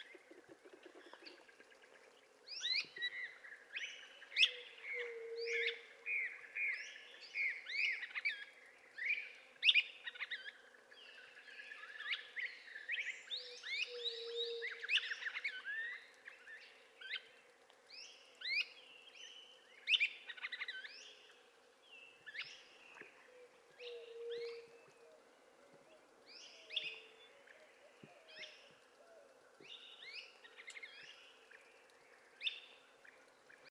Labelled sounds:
Nutting's Flycatcher (Myiarchus nuttingi)
- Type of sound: dawn song